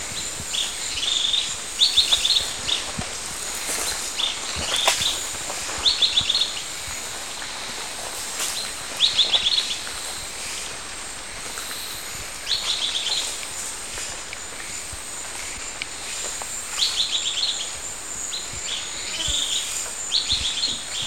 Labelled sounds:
Sooty-headed Tyrannulet (Phyllomyias griseiceps)
- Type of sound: song
- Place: Rio Grande area, Bolivar, Venezuela
- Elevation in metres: 100
- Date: 1994-06-30 10:30
- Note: ID certainty 100%. (Archiv. tape 11 side A track 4 seq. B)